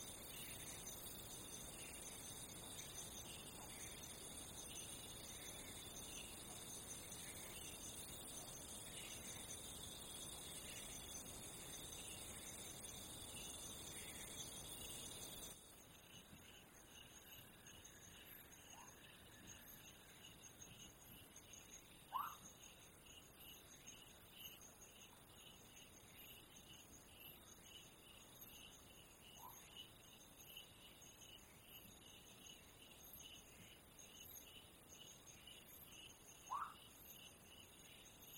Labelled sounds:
Sunda Scops Owl (Otus lempiji)